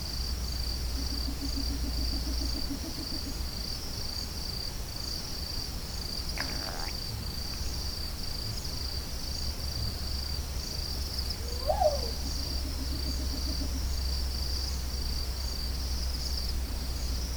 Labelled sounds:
African Wood Owl (Strix woodfordii)
- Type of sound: call